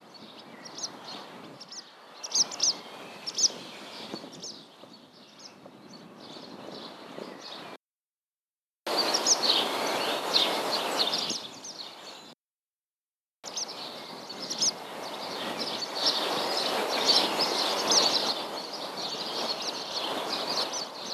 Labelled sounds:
Barn Swallow (Hirundo rustica)
- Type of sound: call, flight call
- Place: Siebentischwald, Augsburg, Bavarian Swabia, Bavaria, Germany
- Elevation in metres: 500
- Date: 2014-06-14 08:30
- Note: near a horse-stall (the nest of the birds are in there), 'flight above a street and a meadow'